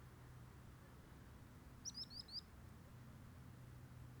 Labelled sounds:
Common Sandpiper (Actitis hypoleucos)
- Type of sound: call
- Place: Gmina Rydzyna (near Dąbcze), leszczyński, wielkopolskie, Poland
- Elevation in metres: 90
- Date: 2019-08-17 19:30
- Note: Small water reservoir close to small city